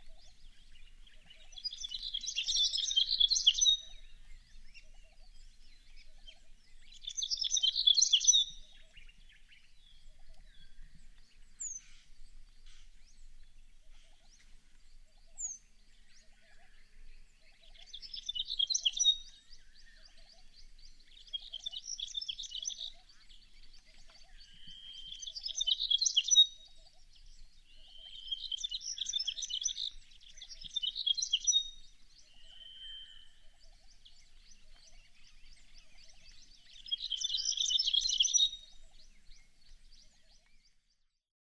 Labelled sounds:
Brown-rumped Bunting (Emberiza affinis)
- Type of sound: song